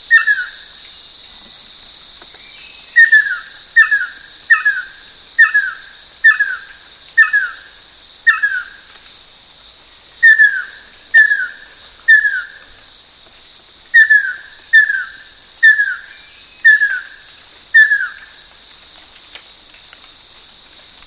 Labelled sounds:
Ruddy Kingfisher (Halcyon coromanda)
- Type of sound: song